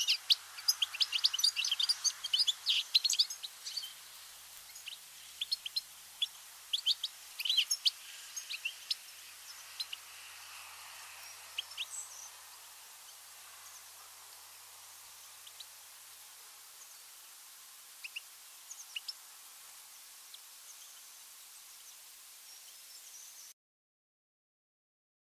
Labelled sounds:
European Goldfinch (Carduelis carduelis)